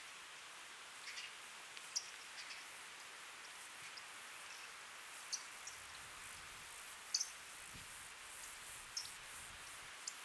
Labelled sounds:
Pine Bunting (Emberiza leucocephalos)